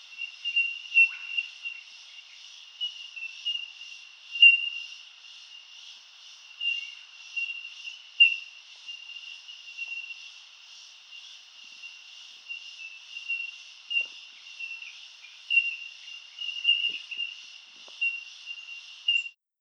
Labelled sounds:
Bell Miner (Manorina melanophrys)
- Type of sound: song